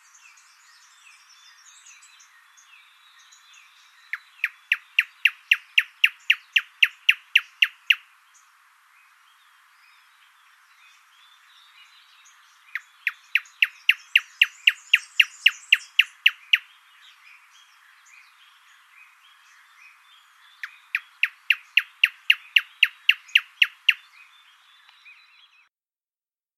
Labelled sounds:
Elegant Crescentchest (Melanopareia elegans)
- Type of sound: song